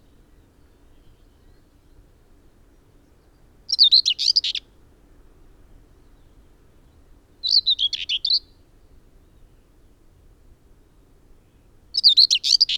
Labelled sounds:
Common Whitethroat (Curruca communis)
- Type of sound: song